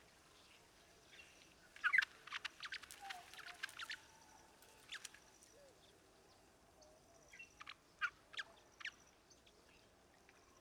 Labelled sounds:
Lesser Swamp Warbler (Acrocephalus gracilirostris)